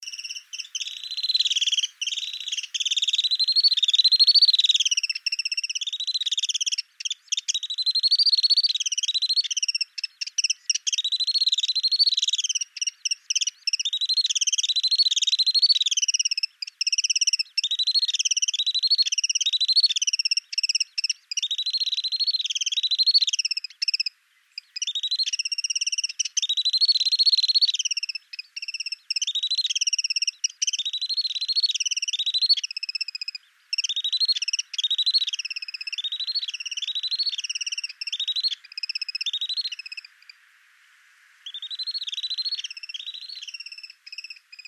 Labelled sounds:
Mouse-colored Thistletail (Asthenes griseomurina)
- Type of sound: song
- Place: Parque Nacional Podocarpus - Sector Cajanuma (Loja), Ecuador
- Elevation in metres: 3000
- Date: 2015-07-15 10:00